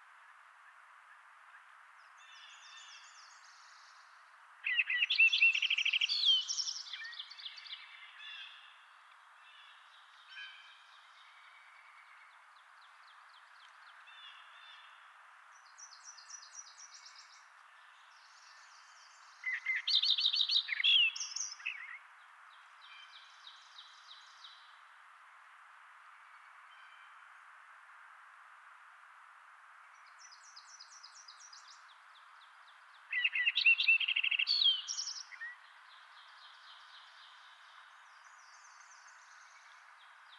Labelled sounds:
Lincoln's Sparrow (Melospiza lincolnii)
- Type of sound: song